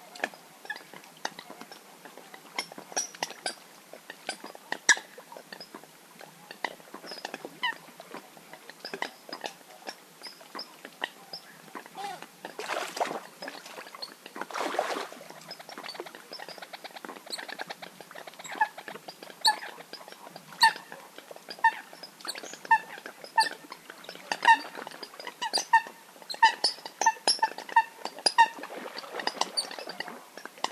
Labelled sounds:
Eurasian Coot (Fulica atra)
- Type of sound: call